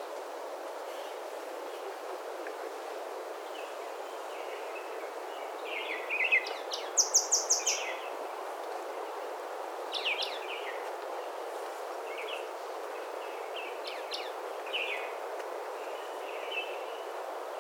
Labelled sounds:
Mauritius Fody (Foudia rubra)
- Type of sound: call, song
- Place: Bassin Blanc NP, Mauritius
- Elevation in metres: 500
- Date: 2008-12-03 09:30
- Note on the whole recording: Response to playback by male